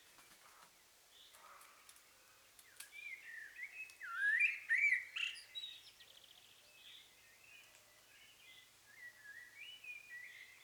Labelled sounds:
Common Blackbird (Turdus merula)
- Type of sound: song